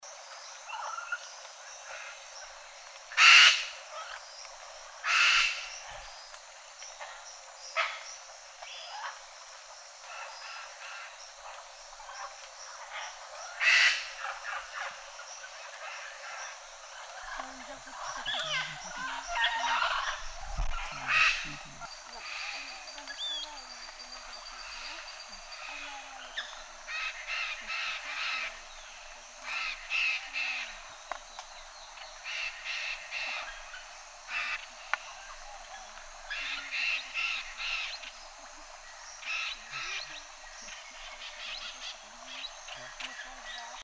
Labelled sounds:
Chestnut-fronted Macaw (Ara severus)
- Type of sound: call
- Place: Explorer's Inn Tambopata, Madre de Dios, Peru
- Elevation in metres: 220
- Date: 2011-01-01 09:00
- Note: Birds were visiting the salt-lick